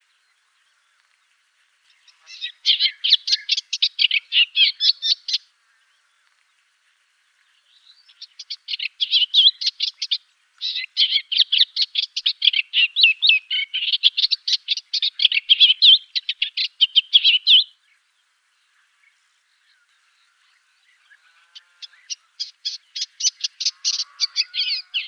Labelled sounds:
Eastern Olivaceous Warbler (Iduna pallida)
- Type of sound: song
- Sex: male
- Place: Somova, Comuna Somova, Județul Tulcea, Romania
- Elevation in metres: 110
- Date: 2014-06-23 06:00